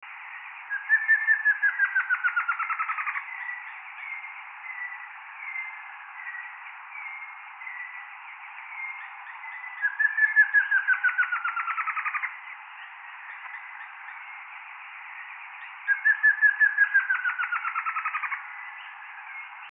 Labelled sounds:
Plain Antvireo (Dysithamnus mentalis)
- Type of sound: song
- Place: Cerro Chucanti, Darien Province, Panama
- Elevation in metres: 700
- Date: 2005-06-16 6:00